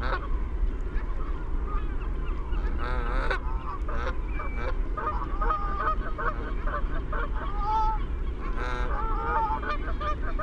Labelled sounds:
Canada Goose (Branta canadensis)
- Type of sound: call